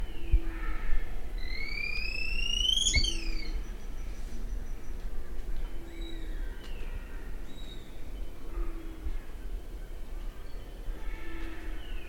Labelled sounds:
White-crested Spadebill (Platyrinchus platyrhynchos)
- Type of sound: song
- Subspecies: amazonicus
- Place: Tapirapé Aquirí National Forest, Brazil
- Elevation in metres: 220
- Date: 2021-08-11 07:30